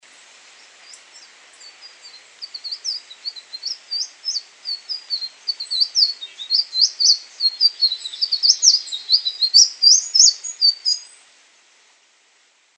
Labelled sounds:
White-fronted Whitestart (Myioborus albifrons)
- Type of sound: song
- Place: 13km northeast of La Grita, Táchira, Venezuela
- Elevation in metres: 2750
- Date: 2006-08-11 07:15